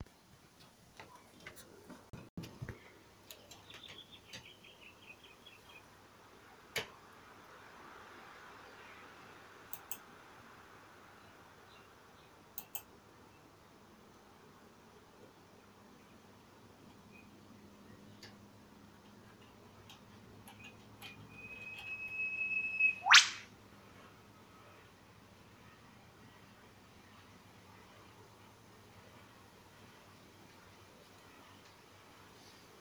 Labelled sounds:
Eastern Whipbird (Psophodes olivaceus)
- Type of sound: call, song
- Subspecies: olivaceus
- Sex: male
- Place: Faulconbridge, Blue Mountains City Council, New South Wales, Australia
- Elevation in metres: 480
- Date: 2018-11-15 15:28
- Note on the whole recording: Following is some information on my recordings in Faulconbridge, roughly at the provided coordinates, typically on a deck at the back of the house, about 5-10 m above ground. This is typical dry sclerophyll forest on a ridge with eucalypts and casuarinas dominating the canopy, in different areas. There are intermittent creeks (more like ponds along the creekline as of Nov 2018) at the valley bottoms east and west about 200 m away